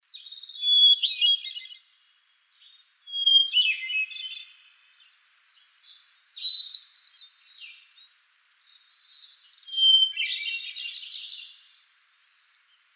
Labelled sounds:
Hermit Thrush (Catharus guttatus)
- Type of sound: song
- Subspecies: auduboni
- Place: Cave Creek Canyon, Middle Fork, Chiricahua Mountains, Cochise County, Arizona, United States
- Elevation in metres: 1600
- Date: 2015-05-18 05:31
- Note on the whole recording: often not in view, changing perches often, one time in view it hopped the length of a 10m fallen trunk, singing as it went, twice it was about 2m up in saplings, one live and one dead